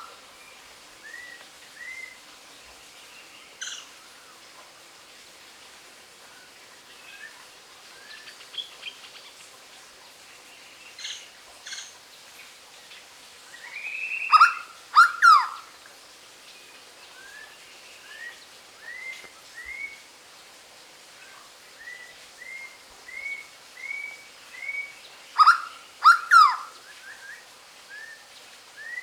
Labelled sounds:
Hooded Berryeater (Carpornis cucullata)
- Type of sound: song